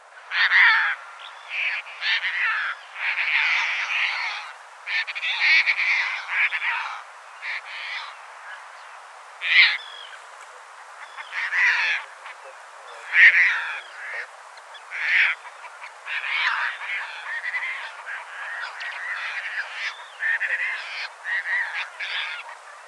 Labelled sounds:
Caspian Tern (Hydroprogne caspia)
- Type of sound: call
- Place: Buir Nuur Laguna #1, Mongolia
- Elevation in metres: 578
- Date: 2010-08-06 09:30